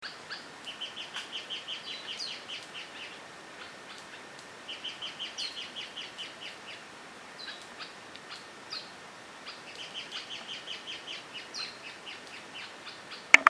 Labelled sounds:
Fuscous Flycatcher (Cnemotriccus fuscatus)
- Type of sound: song
- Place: Porto Estrela, Mato Grosso Aproximadamente, Brazil
- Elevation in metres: 270
- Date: 2017-07-03 08:30